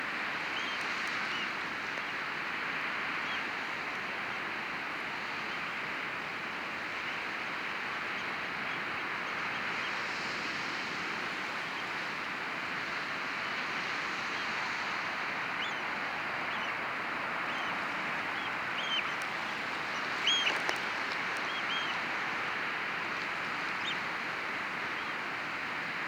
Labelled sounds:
Eurasian Oystercatcher (Haematopus ostralegus)
- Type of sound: nocturnal flight call
- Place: Île-de-Sein, Finistère, Bretagne, France
- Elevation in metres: 0
- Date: 2019-10-09 01:00